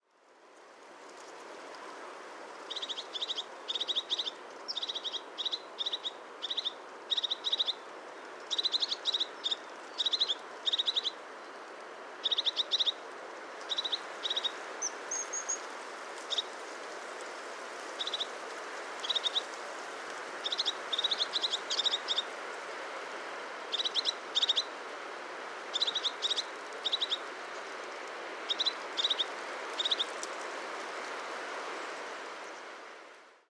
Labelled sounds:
European Crested Tit (Lophophanes cristatus)
- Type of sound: call
- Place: Värmdö, Stockholms län, Sweden
- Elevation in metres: 40
- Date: 2022-02-12 12:30